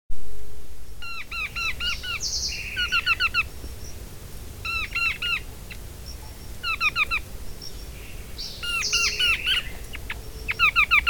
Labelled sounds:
Black-bellied Antwren (Formicivora melanogaster)
- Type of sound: call
- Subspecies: bahiae
- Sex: female, male
- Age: adult
- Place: Lençóis, Bahia, Brazil
- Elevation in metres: 480
- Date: 2020-07-26 09:00